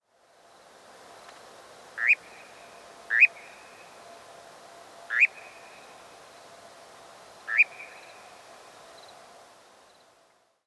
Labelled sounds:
European Nightjar (Caprimulgus europaeus)
- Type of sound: nocturnal flight call
- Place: Tarnos, Landes, Nouvelle-Aquitaine, France
- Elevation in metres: 40
- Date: 2021-05-20 02:02